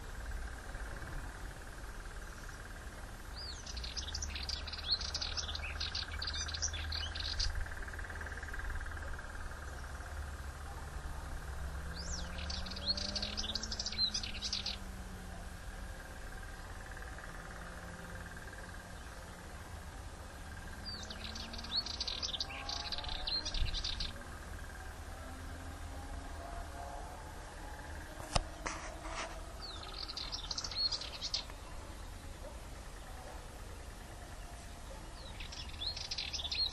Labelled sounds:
Sardinian Warbler (Curruca melanocephala)
- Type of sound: song